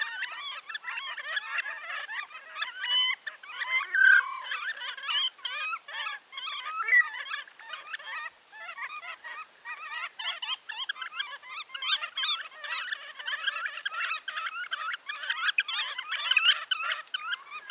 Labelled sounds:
Hooded Grebe (Podiceps gallardoi)